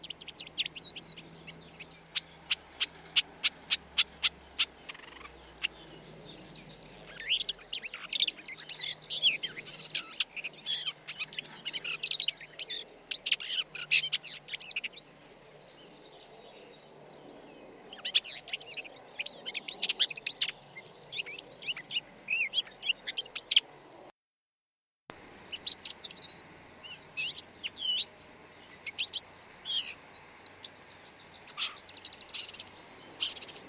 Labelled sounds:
Red-backed Shrike (Lanius collurio)